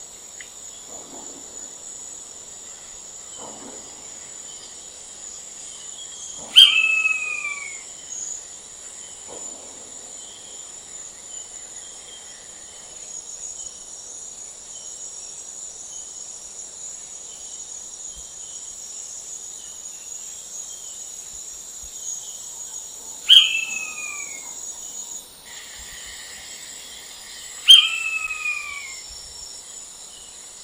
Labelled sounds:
Blue-headed Pitta (Hydrornis baudii)
- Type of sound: call